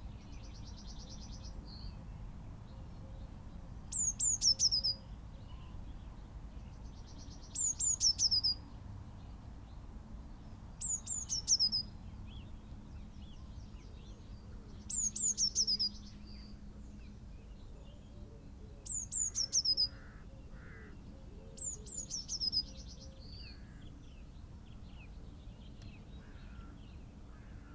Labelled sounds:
Eurasian Blue Tit (Cyanistes caeruleus)
- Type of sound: call